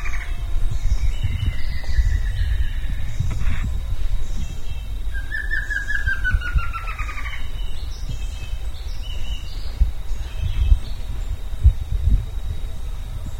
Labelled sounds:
Plain Antvireo (Dysithamnus mentalis)
- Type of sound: song